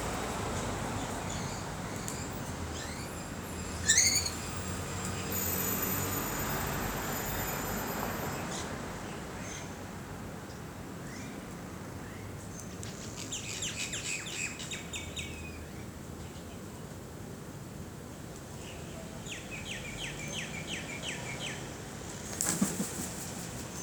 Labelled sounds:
Australian White Ibis (Threskiornis molucca)
- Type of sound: call